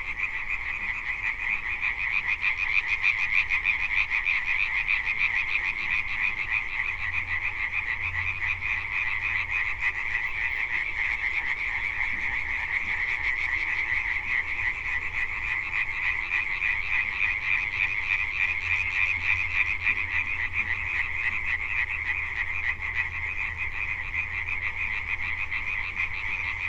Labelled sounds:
Common Tree Frog (Hyla arborea)
- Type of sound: advertisement call